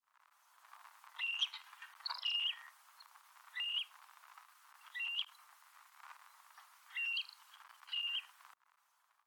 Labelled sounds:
Common Ringed Plover (Charadrius hiaticula)
- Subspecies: tundrae
- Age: adult
- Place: Batu Kawan Wetland, Penang, Malaysia
- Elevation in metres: 0
- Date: 2023-01-25 15:30
- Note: call on ground